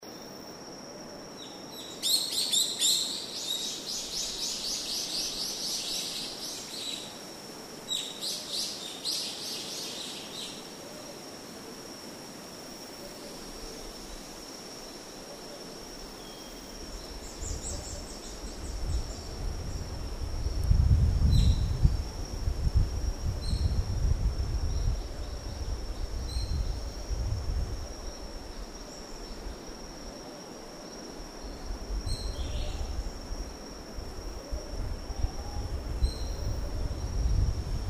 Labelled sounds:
Brown-eared Bulbul (Hypsipetes amaurotis)
- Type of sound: call, song
- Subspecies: nagamichii
- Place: Lanyu Township, Taitung County, Taiwan Province, Taiwan
- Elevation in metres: 70
- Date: 2015-04-13 15:27
- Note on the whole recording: Call at 0:17 belongs to the Lowland White-eye